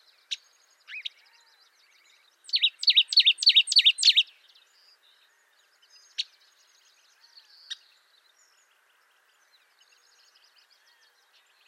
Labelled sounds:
Canyon Towhee (Melozone fusca)
- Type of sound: dawn song